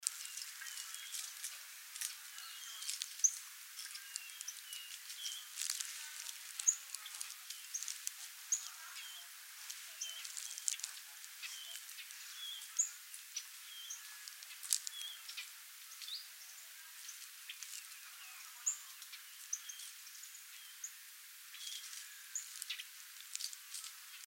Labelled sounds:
White-backed Black Tit (Melaniparus leuconotus)
- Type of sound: call
- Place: Dinsho, Bale, Oromia, Ethiopia
- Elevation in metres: 3200
- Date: 2015-01-12 16:50
- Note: Two birds feeding close together; high 'tsi' and lower 'tuc'calls are just discernible